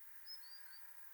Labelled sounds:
Common Sandpiper (Actitis hypoleucos)
- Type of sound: nocturnal flight call
- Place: Hov, Uppsala, Uppsala län, Sweden
- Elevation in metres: 30
- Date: 2020-05-03 02:27